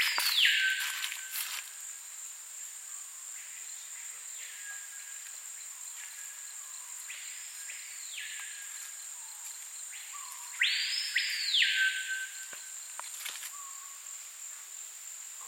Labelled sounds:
Screaming Piha (Lipaugus vociferans)
- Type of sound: call